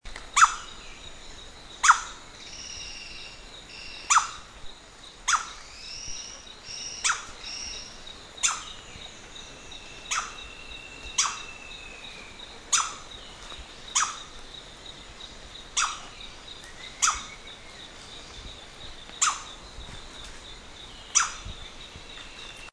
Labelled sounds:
Stresemann's Bristlefront (Merulaxis stresemanni)
- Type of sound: call
- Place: Balbina forest, Bandeira, MG, Brazil
- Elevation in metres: 750
- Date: 2010-06-22 09:50
- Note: Calls of a male